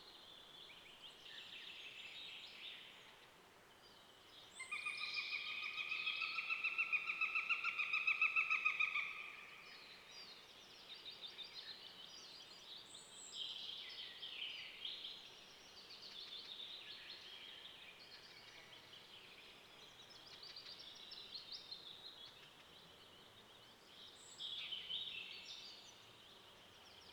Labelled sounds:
Northern Goshawk (Accipiter gentilis)
- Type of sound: call